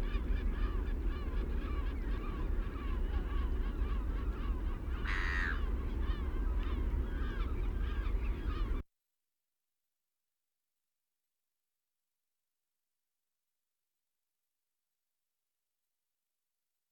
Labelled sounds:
Black-headed Gull (Chroicocephalus ridibundus)